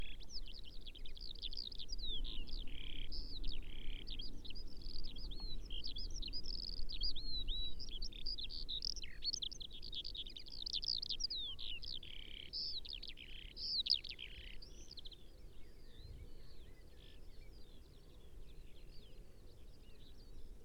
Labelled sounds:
Eurasian Skylark (Alauda arvensis)
- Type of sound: song
- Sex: male
- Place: Ryedale District (near Helperthorpe), North Yorkshire, England, United Kingdom
- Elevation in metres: 80
- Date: 2015-04-24 06:26